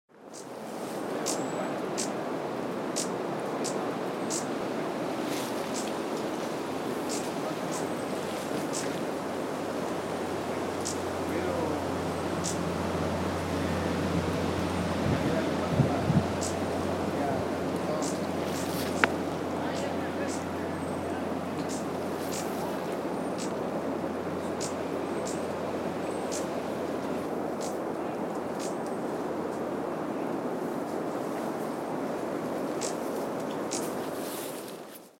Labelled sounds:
Amethyst-throated Sunangel (Heliangelus amethysticollis)
- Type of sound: call
- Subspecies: laticlavius
- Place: Parque Nacional Podocarpus, San Francisco, Zamora Chinchipe, Ecuador
- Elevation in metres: 2200
- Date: 2014-06-18 11:00
- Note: Common bird in this place, along of the borders of the forest and road